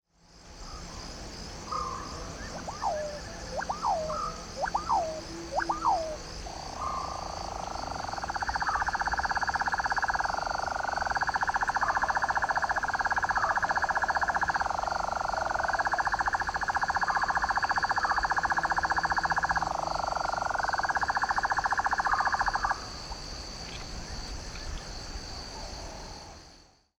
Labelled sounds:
Square-tailed Nightjar (Caprimulgus fossii)
- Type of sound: song
- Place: Kafue National Park, Zambia
- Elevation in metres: 1100
- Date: 2023-08-23 19:00